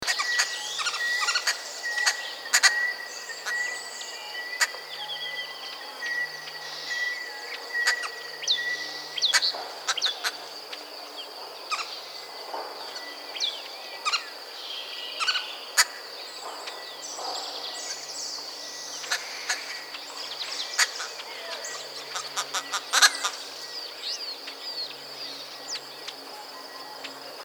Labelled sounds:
Green Wood Hoopoe (Phoeniculus purpureus)
- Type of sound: call
- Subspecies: marwitzi
- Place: PDs Patch, W of Arusha, Arusha Region, Tanzania
- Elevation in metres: 1400
- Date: 2017-11-14 08:35